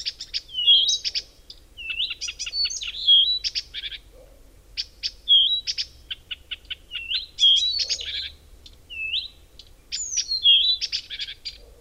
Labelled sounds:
Blyth's Reed Warbler (Acrocephalus dumetorum)